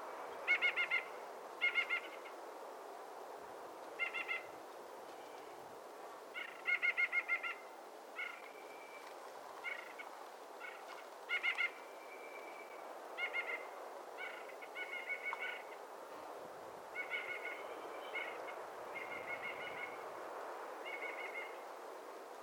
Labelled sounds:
White-breasted Nuthatch (Sitta carolinensis)
- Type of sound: call